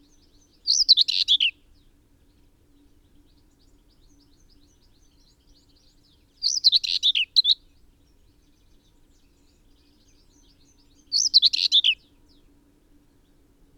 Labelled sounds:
Common Whitethroat (Curruca communis)